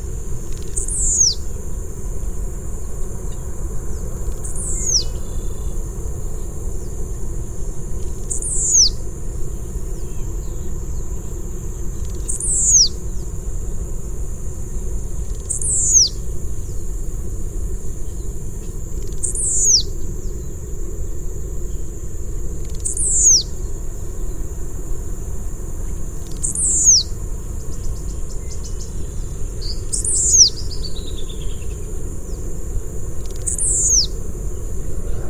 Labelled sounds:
Blue-black Grassquit (Volatinia jacarina)
- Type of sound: song